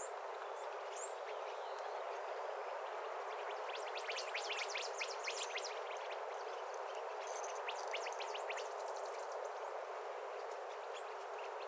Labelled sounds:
Tit-like Dacnis (Xenodacnis parina)